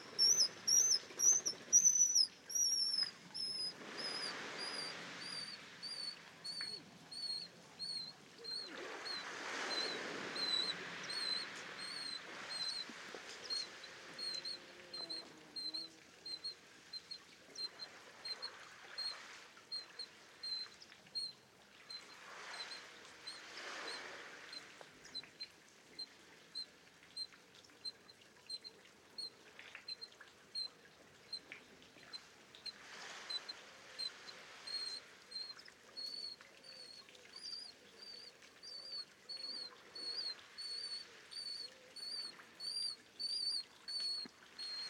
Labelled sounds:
Black Guillemot (Cepphus grylle)